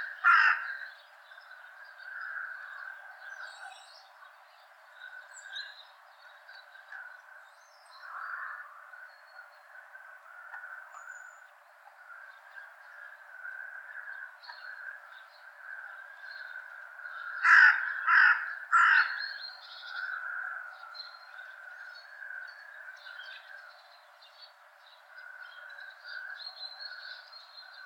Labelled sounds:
Carrion Crow (Corvus corone)
- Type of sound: call